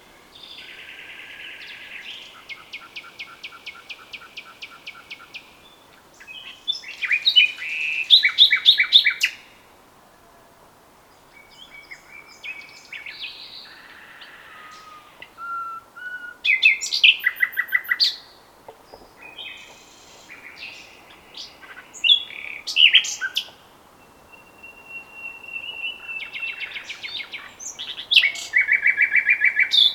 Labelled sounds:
Common Nightingale (Luscinia megarhynchos)
- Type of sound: song